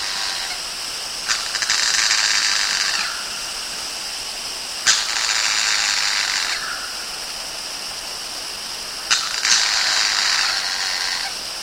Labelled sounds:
Whitehead's Broadbill (Calyptomena whiteheadi)
- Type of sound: song